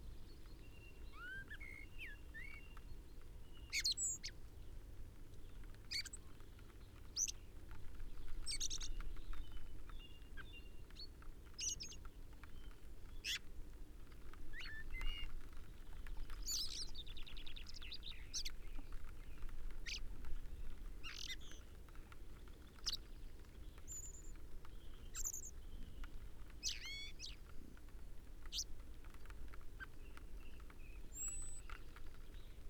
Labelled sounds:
Common Blackbird (Turdus merula)